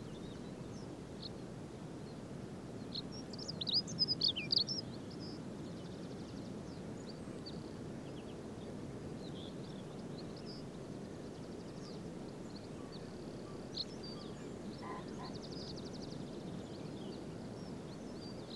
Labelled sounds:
Dunnock (Prunella modularis)
- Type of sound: song